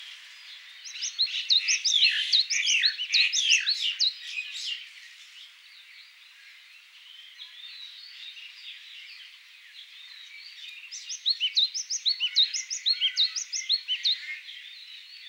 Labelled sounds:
Cinereous Tit (Parus cinereus)
- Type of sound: song
- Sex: male
- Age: adult
- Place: Kaziranga Western Range (Elephant Safari Point) (near Bagori), Central Assam Division, Assam, India
- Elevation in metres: 100
- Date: 2024-02-12 07:30
- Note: two strophes of song, first one with another bird in the background, second one on its own (from 0:10)